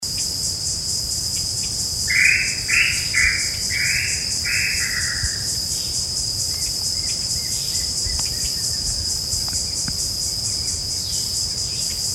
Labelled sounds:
Tataupa Tinamou (Crypturellus tataupa)
- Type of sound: song
- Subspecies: tataupa
- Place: Misiones: Macuco Trail, PN Cataratas del Iguazú, Argentina
- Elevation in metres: 188
- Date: 2019-01-19 06:28